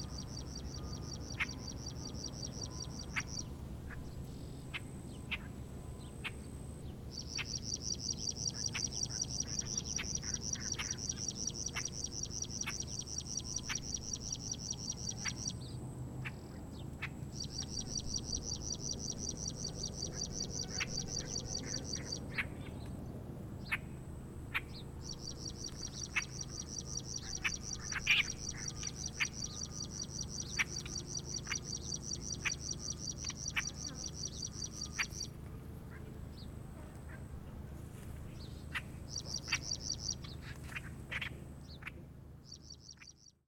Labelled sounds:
Delicate Prinia (Prinia lepida)
- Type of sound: song